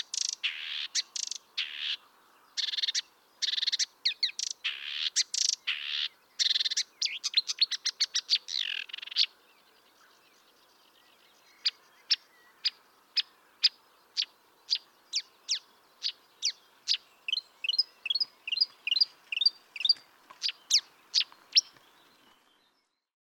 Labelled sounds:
Marsh Warbler (Acrocephalus palustris)
- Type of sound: song